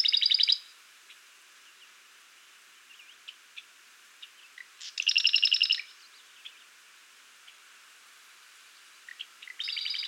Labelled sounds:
Marsh Wren (Cistothorus palustris)
- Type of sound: song